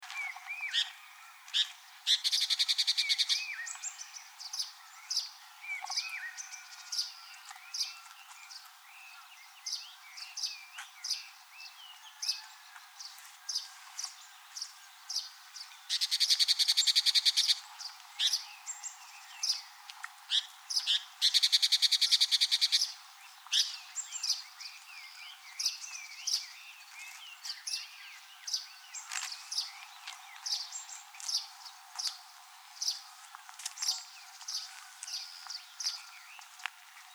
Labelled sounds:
Tiger Shrike (Lanius tigrinus)
- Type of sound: call, song
- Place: Dongzhai - Linsghan Temple Road, China
- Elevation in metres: 300
- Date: 2012-06-02 06:00